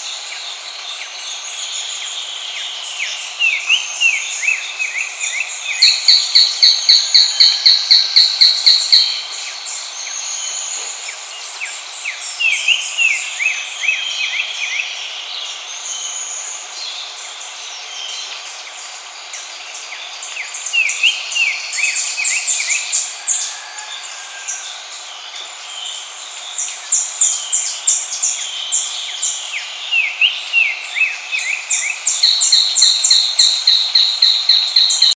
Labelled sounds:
Long-billed Bernieria (Bernieria madagascariensis)
- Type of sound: song